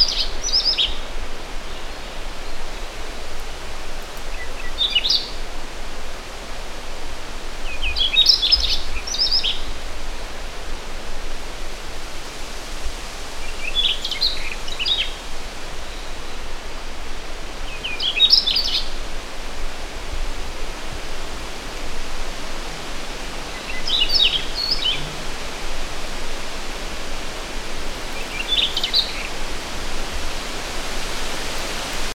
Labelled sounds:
Siberian Rubythroat (Calliope calliope)
- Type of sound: song